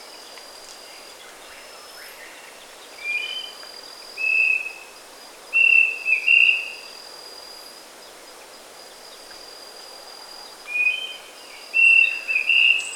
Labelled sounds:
Brush Cuckoo (Cacomantis variolosus)
- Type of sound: song